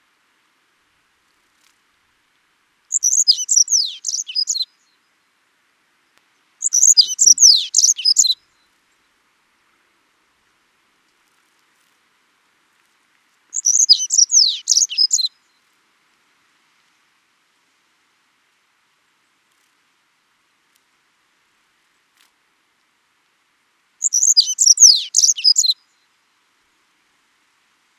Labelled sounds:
Hellmayr's Pipit (Anthus hellmayri)
- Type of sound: song